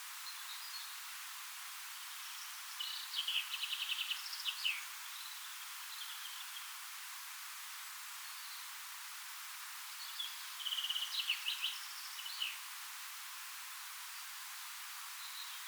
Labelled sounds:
Common Chaffinch (Fringilla coelebs)
- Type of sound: song